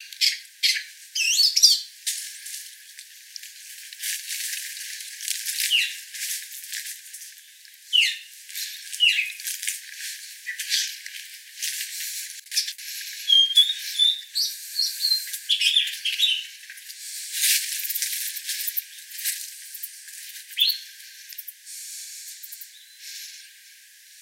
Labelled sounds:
Mocking Cliff Chat (Thamnolaea cinnamomeiventris)
- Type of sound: song
- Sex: male
- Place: WESSA Nature Reserve Howick, Indlovu DC, KwaZulu-Natal, South Africa
- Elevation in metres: 950
- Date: 2014-08-04 10:54
- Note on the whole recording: This is a direct follow on to XC437316 Came across the male calling and dancing with its tail raising and lowering, assuming a courtship dance. It sounds like another mocking hill chat calling just out of site, but unable to confirm - and assume it was most likely a rival male. The bird was on to of a rock below a steep rockery ledge with quite thick bush around. High pass filtering used to remove low freq sounds. Track amplified 2x